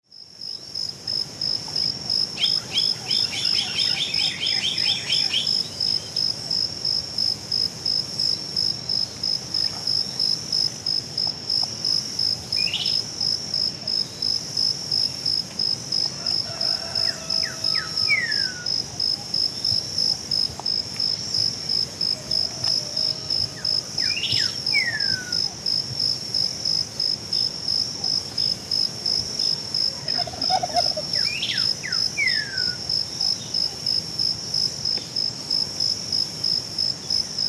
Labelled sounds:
Blue-grey Saltator (Saltator coerulescens)
- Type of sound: song
- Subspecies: azarae
- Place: Morona-Santiago: e-slope Cord. de Cutucú: Uuntsuants, Ecuador
- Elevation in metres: 560
- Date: 2002-01-17